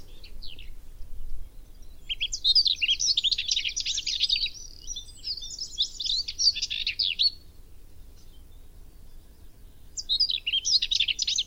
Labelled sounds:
Common Whitethroat (Curruca communis)
- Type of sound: song
- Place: Great Britain, Northumberland, England, United Kingdom
- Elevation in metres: 0
- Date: 2021-05-16 05:30